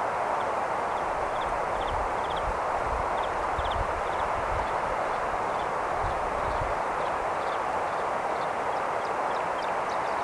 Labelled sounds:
Bluethroat (Luscinia svecica)
- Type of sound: song